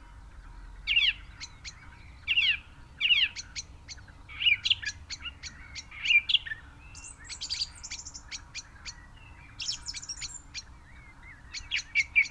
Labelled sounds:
Song Thrush (Turdus philomelos)
- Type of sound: song